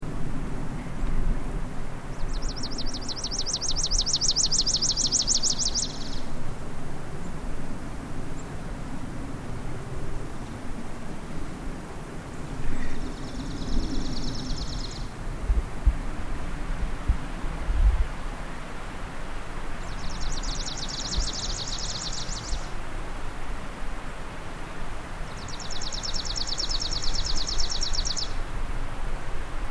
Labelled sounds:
Chipping Sparrow (Spizella passerina)
- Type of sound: song
- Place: Boston Hollow Road, Ashford, Windham County, Connecticut, United States
- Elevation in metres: 220
- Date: 2014-04-25 10:00
- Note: Natural sound, two birds calling separately AND simultaneously. Low alder scrub woods